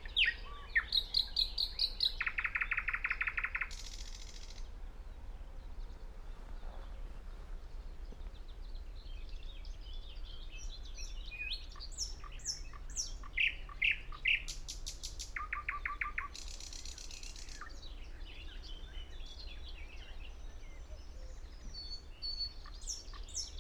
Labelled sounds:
Thrush Nightingale (Luscinia luscinia)
- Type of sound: song